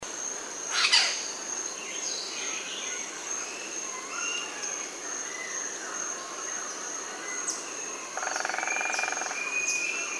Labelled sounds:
Black-bellied Cuckoo (Piaya melanogaster)
- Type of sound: call
- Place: São Gabriel da Cachoeira, Amazonas, Brazil
- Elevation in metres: 70
- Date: 2004-08-05 07:17